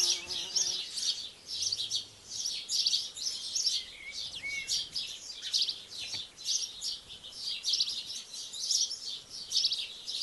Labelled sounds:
House Sparrow (Passer domesticus)